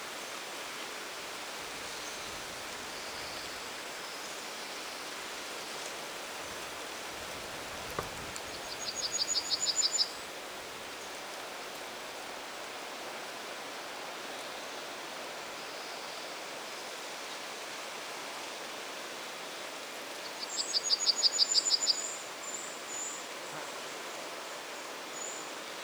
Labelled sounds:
Yellowhammer (Emberiza citrinella)
- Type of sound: song